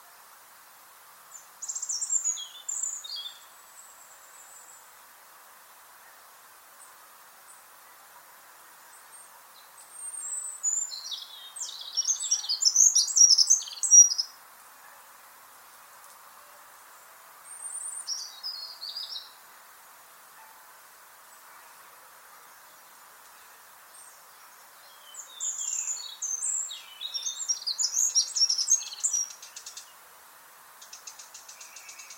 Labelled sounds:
Dunnock (Prunella modularis)
- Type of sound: song